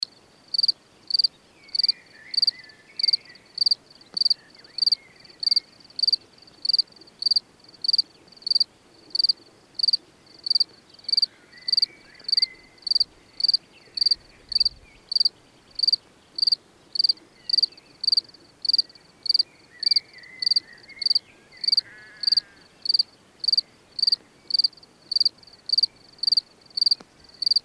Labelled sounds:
Field Cricket (Gryllus campestris)
- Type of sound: calling song
- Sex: male
- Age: adult
- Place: Simrishamn Municipality, Skåne County, Sweden
- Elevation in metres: 20
- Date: 2023-06-04 19:30